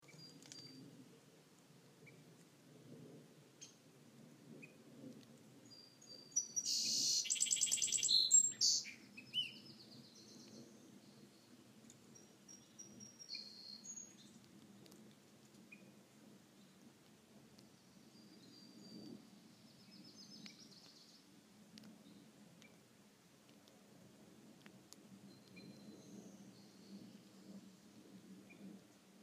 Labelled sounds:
Song Sparrow (Melospiza melodia)
- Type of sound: song
- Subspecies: fallax
- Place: Parker, La Paz County, Arizona, United States
- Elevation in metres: 160
- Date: 2015-03-25 10:00